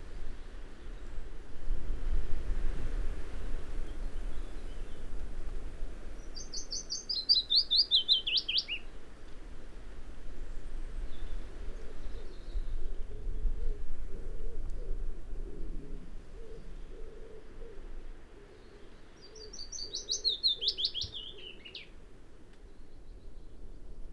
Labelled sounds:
Willow Warbler (Phylloscopus trochilus)
- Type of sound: song